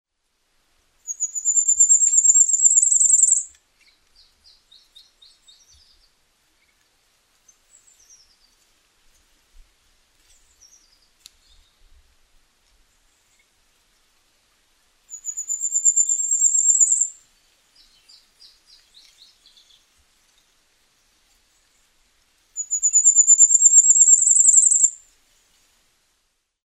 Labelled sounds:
Common Firecrest (Regulus ignicapilla)
- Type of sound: song
- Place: Arroyo del Tiradero, Valle de Ojén, Parque Natural de Los Alcornocales, Spain
- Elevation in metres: 202
- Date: 2012-04-02 15:04
- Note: Singing from cork oak woodland